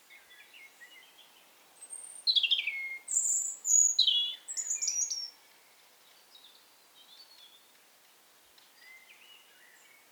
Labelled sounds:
European Robin (Erithacus rubecula)
- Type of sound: song